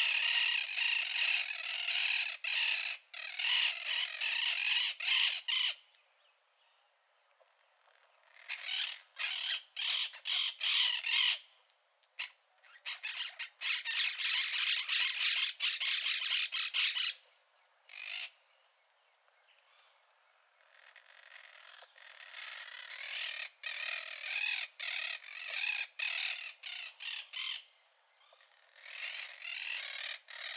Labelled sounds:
Monk Parakeet (Myiopsitta monachus)
- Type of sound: call